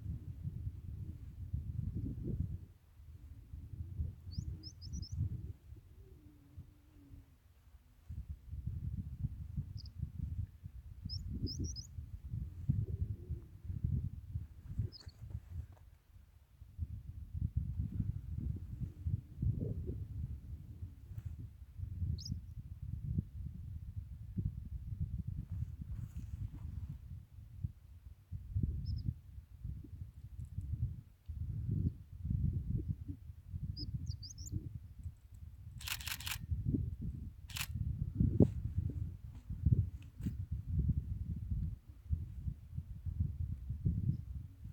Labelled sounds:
Horned Lark (Eremophila alpestris)